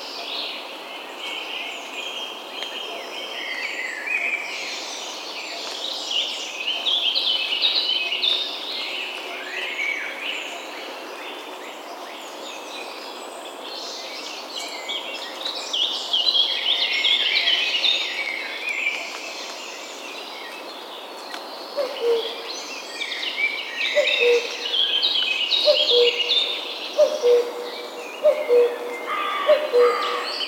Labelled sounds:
Common Cuckoo (Cuculus canorus)
- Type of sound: song